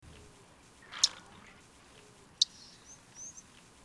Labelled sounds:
Violet-eared Waxbill (Granatina granatina)
- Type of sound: call
- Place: Polokwane Game Reserve, Polokwane, Limpopo, South Africa
- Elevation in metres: 1300
- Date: 2015-09-26 14:20
- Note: a couple of calls from a male bird perched low in open, grassy savannah, in response to playback of Pearl-spotted Owlet